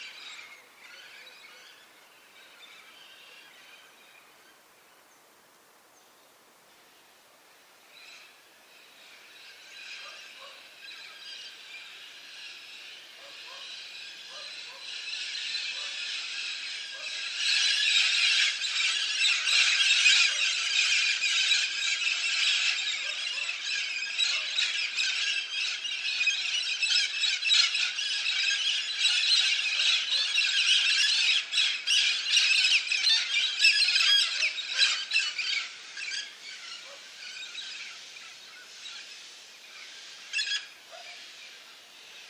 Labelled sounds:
Tucuman Amazon (Amazona tucumana)